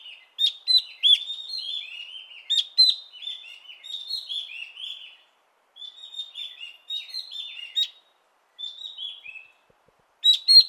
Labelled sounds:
Mountain Wren-Babbler (Gypsophila crassa)
- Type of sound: song